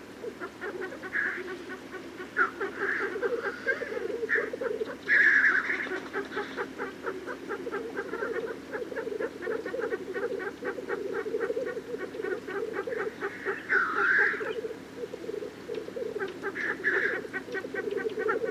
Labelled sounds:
Black Grouse (Lyrurus tetrix)